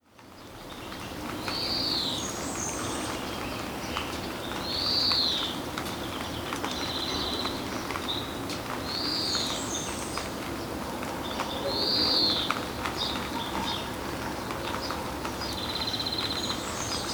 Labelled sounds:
European Greenfinch (Chloris chloris)
- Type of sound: song
- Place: Santa Maria, Mato Santo Espírito(near Tavira), Tavira, Faro, Portugal
- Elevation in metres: 30
- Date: 2020-04-09 08:08